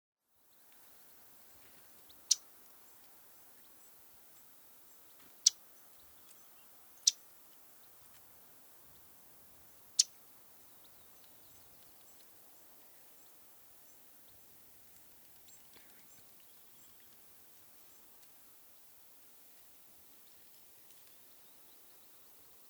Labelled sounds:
Black-throated Grey Warbler (Setophaga nigrescens)
- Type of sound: call
- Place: Kitchen Creek Rd, south section, Cleveland National Forest, San Diego County, California, United States
- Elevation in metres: 1300
- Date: 2022-04-14 08:02